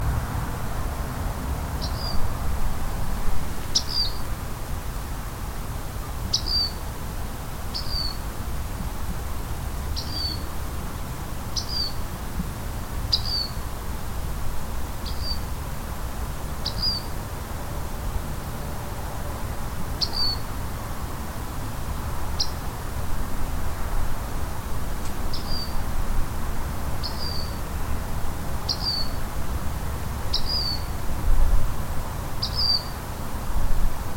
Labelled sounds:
Rock Wren (Salpinctes obsoletus)
- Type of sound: call
- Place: Rosamond, Kern County, California, United States
- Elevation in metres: 700
- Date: 2017-09-20 11:24